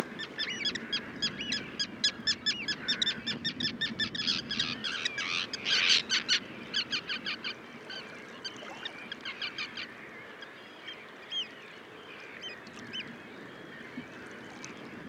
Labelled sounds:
Common Tern (Sterna hirundo)
- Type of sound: call
- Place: Ireland (near Tacumshane), Wexford, County Wexford, Ireland
- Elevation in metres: 0
- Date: 2021-05-25 13:00